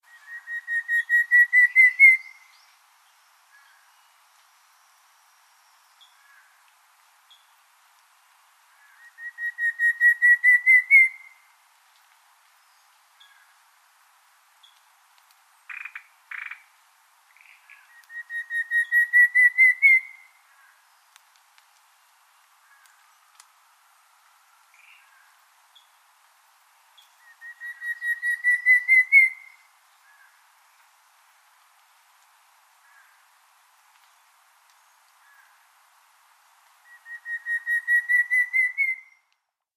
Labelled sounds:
Speckle-breasted Antpitta (Cryptopezus nattereri)
- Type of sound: song
- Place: Itatiaia National Park - Agulhas Negras road, Brazil
- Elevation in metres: 1600
- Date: 2015-12-17 06:50